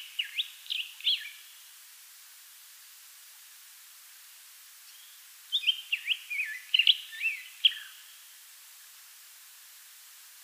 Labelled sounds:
Black-headed Grosbeak (Pheucticus melanocephalus)
- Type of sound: song